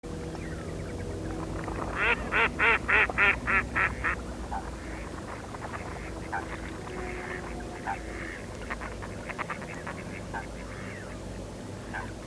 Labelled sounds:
Mallard (Anas platyrhynchos)
- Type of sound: call
- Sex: female, male
- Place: Sibirtsevo, Chernigovskiy rayon, Primorskiy kray, Russian Federation
- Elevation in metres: 70
- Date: 2015-04-24 07:30